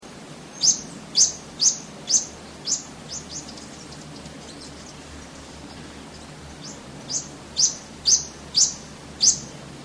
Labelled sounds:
Brown Violetear (Colibri delphinae)
- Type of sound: song
- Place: Tunquini Biological Station, Cotapata NP, La Paz, Bolivia
- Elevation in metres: 1500
- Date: 1999-09-28 11:30
- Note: Not seen. At 1500 m. Song with what sounds like the 'flight song' of Sparkling Violetear C. corusc